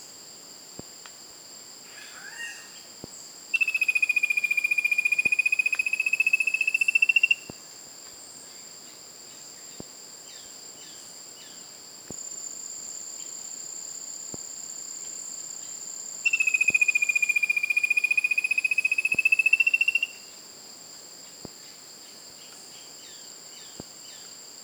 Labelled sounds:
Rufous-capped Antthrush (Formicarius colma)